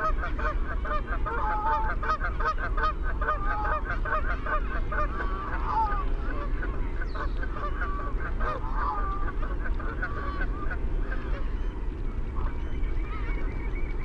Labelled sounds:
Canada Goose (Branta canadensis)
- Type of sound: call